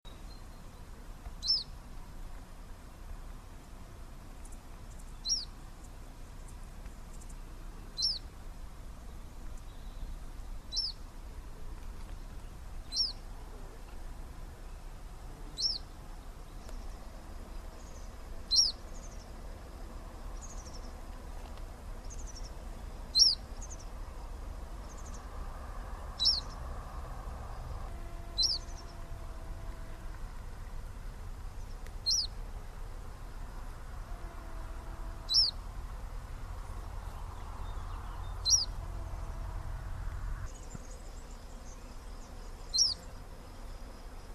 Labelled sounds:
Western Yellow Wagtail (Motacilla flava)
- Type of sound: call
- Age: juvenile
- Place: Donões, Montalegre, Vila Real, Portugal
- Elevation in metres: 950
- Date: 2018-07-08 15:56